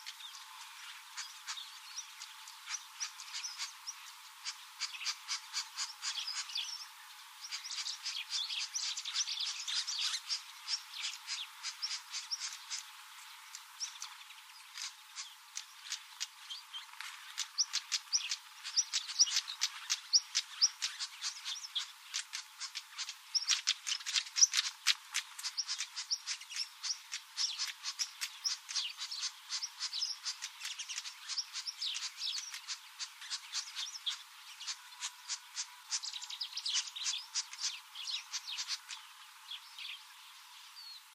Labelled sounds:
European Stonechat (Saxicola rubicola)